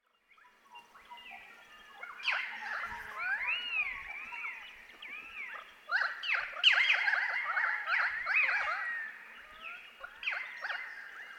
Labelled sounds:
Pied Currawong (Strepera graculina)
- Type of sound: call, song
- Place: Bellbrook, New South Wales, Australia
- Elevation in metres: 110
- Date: 2013-07-17 09:30
- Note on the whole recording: Winter flock feeding on ripe fruits